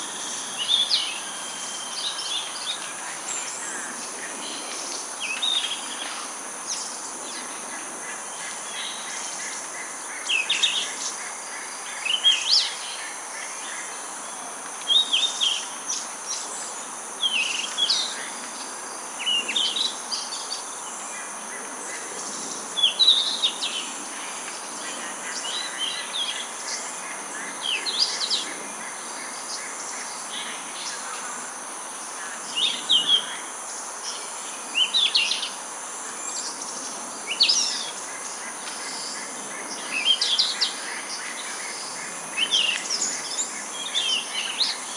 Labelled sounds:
Yellow-rumped Flycatcher (Ficedula zanthopygia)
- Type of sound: song
- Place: Dairy Farm Nature Park, Singapore
- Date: 2021-03-25 08:09